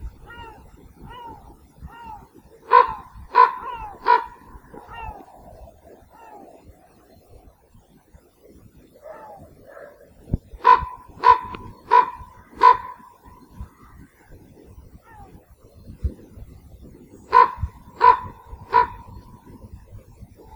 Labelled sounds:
Northern Raven (Corvus corax)
- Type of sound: call
- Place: Cartigny, Genève, Geneva, Switzerland
- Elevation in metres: 400
- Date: 2014-01-25 15:00